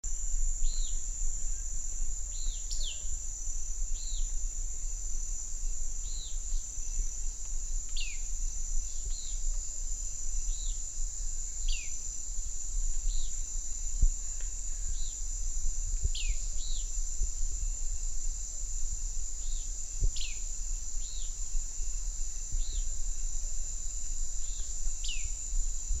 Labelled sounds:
Golden-headed Manakin (Ceratopipra erythrocephala)
- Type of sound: call, song
- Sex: male
- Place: Manaus, Amazonas, Brazil
- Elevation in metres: 130
- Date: 2011-01-30 10:00